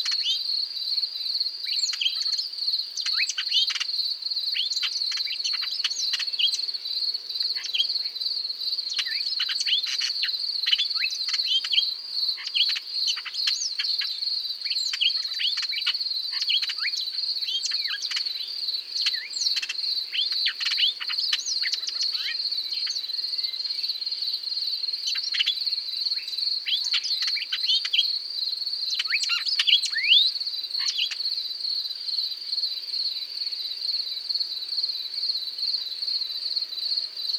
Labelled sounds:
Hooded Oriole (Icterus cucullatus)